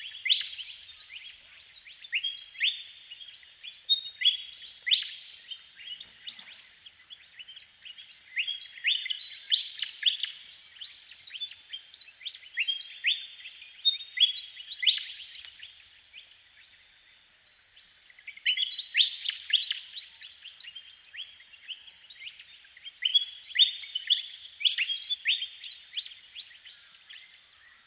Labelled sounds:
Willie Wagtail (Rhipidura leucophrys)
- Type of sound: song